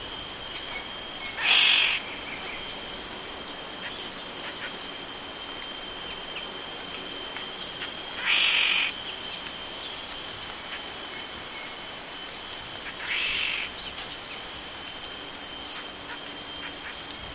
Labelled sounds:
Fluffy-backed Tit-Babbler (Macronus ptilosus)
- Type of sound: call, song
- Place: Endau, Mersing, Johor, Malaysia
- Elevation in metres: 30
- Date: 2014-06-26 15:30